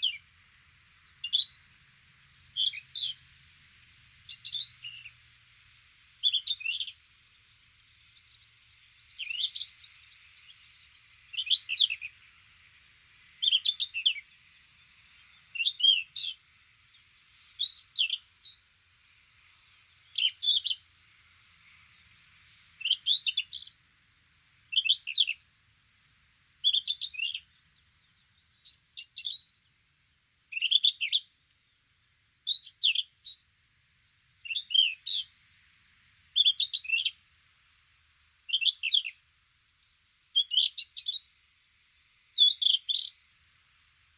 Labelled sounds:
Rufous-tailed Scrub Robin (Cercotrichas galactotes)
- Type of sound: song